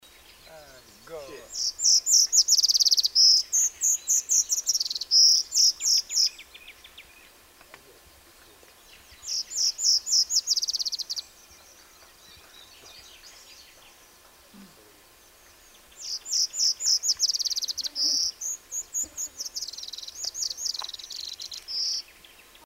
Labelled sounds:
Common Jery (Neomixis tenella)
- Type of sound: song
- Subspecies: decaryi
- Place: Parc Mosa, Ifaty, Toliara, Madagascar
- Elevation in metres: 20
- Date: 2013-11-28 08:30